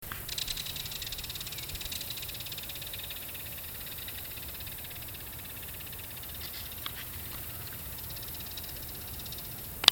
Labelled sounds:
Belted Kingfisher (Megaceryle alcyon)
- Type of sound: call, flight call
- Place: LLELA Nature Preserve (near Lewisville), Denton County, Texas, United States
- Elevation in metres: 140
- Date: 2016-08-07 08:30
- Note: No modification was made to recording. Bird was flying around over East Fork of Trinity River